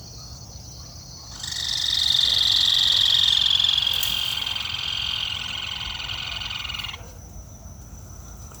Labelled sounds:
Rufous-sided Crake (Laterallus melanophaius)
- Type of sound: song
- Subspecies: melanophaius
- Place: Córrego da Tiririca, Niterói, Rio de Janeiro, Brazil
- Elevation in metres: 0
- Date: 2019-11-26 07:00